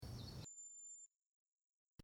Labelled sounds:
Turquoise Cotinga (Cotinga ridgwayi)
- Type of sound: song
- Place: Estación Biológica Las Cruces, San Vito de Coto Brus, Puntarenas, Costa Rica
- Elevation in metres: 1200
- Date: 2004-06-21 10:30
- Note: First known recording for species. Sánchez et al. 2007. Description of Male Vocalizations of the Turquoise Cotinga (Cotinga ridgwayi). The Wilson Journal of Ornithology 119 (3)